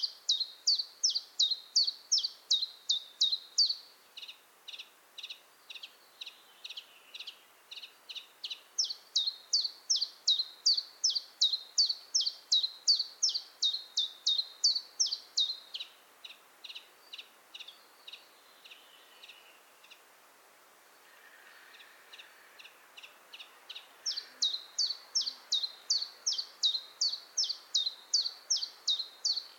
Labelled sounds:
Common Chiffchaff (Phylloscopus collybita)
- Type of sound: song